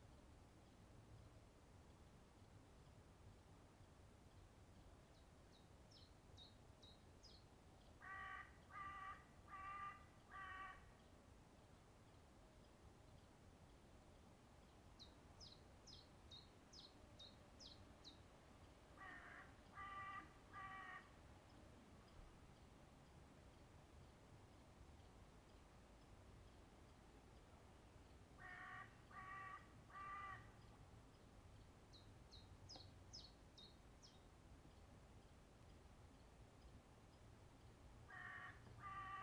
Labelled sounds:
Carrion Crow (Corvus corone)
- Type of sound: call